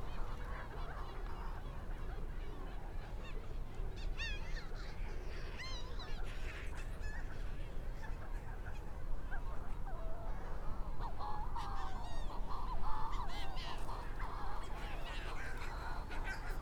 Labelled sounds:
Manx Shearwater (Puffinus puffinus)
- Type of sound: call